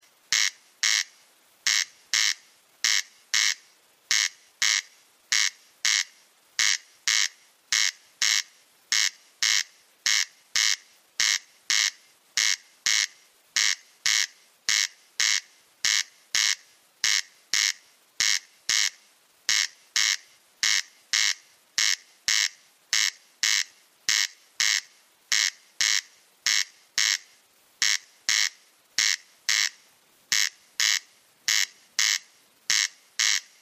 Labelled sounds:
Corn Crake (Crex crex)
- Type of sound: Song
- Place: Myking, Radoey, Hordaland, Norway
- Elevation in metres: 35
- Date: 2011-06-04 01:05